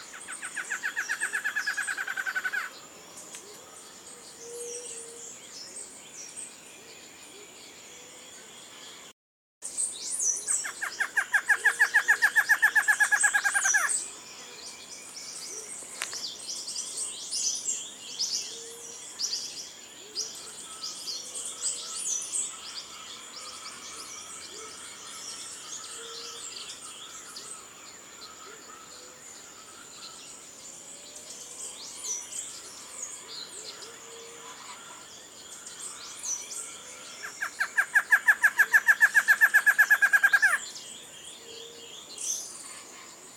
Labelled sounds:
Barred Antshrike (Thamnophilus doliatus)
- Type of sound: song